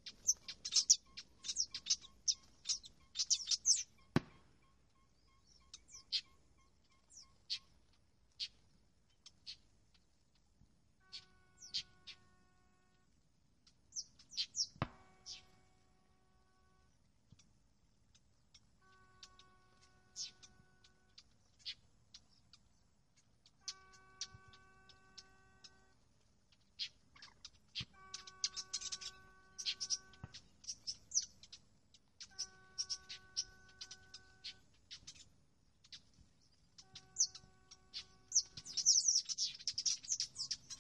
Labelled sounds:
Black-headed Weaver (Ploceus melanocephalus)